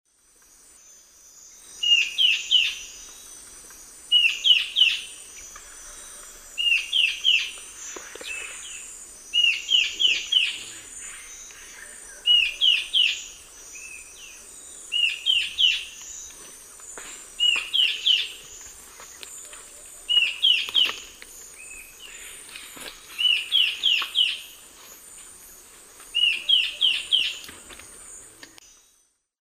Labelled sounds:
Peruvian Warbling Antbird (Hypocnemis peruviana)
- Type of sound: call
- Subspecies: saturata
- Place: Sucumbíos: 'La Selva Jungle Lodge', n bank Río Napo, Ecuador
- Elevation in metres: 220